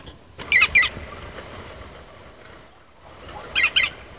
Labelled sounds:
European Green Woodpecker (Picus viridis)
- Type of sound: call, (alarm?) call
- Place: Località Poderone, Magliano in Toscana, Grosseto, Italy
- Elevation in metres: 120
- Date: 2006-04-01 06:30